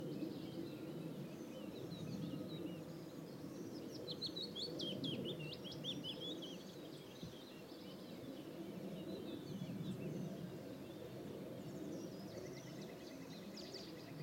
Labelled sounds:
Willow Warbler (Phylloscopus trochilus)
- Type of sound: song
- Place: Alvega (near Ortiga), Abrantes, Santarém, Portugal
- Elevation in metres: 40
- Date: 2022-03-22 07:30